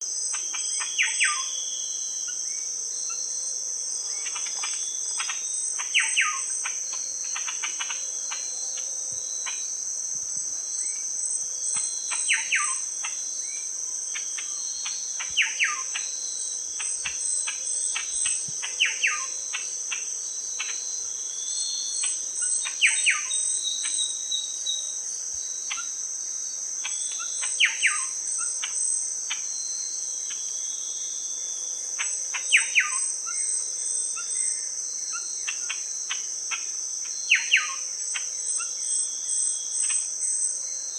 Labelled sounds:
Velvet-fronted Grackle (Lampropsar tanagrinus)
- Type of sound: song
- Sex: female, male
- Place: Uarini, State of Amazonas, Brazil
- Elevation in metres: 40
- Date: 2018-04-05 08:00